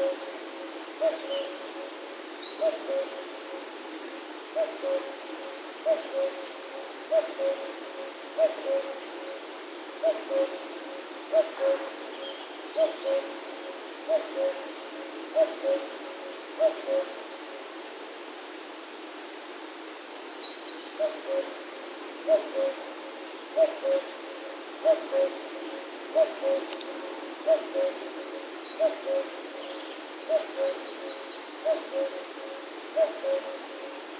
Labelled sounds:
Common Cuckoo (Cuculus canorus)
- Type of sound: song